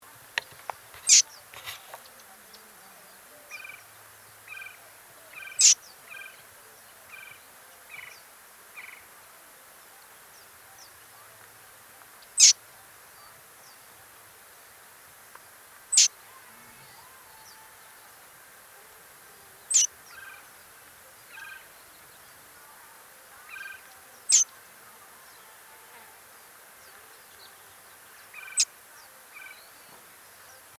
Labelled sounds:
Verdin (Auriparus flaviceps)
- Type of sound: begging call, call
- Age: nestling
- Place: Picacho State Recreation Area, Imperial County, California, United States
- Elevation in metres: 60
- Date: 2021-04-21 08:00
- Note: About 1ft away in nest in palo verde